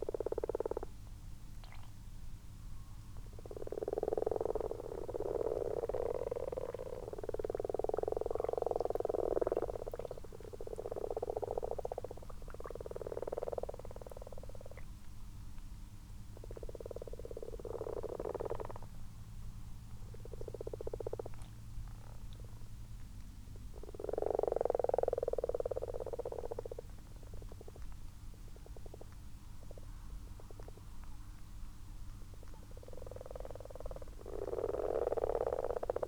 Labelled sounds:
Common Frog (Rana temporaria)
- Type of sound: advertisement call